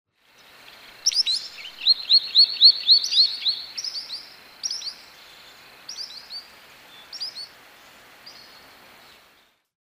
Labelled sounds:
Spotted Sandpiper (Actitis macularius)
- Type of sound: flight call
- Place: Estero Llano Grande SP, Weslaco, Hidalgo County, Texas, United States
- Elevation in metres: 20
- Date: 2017-12-17 11:06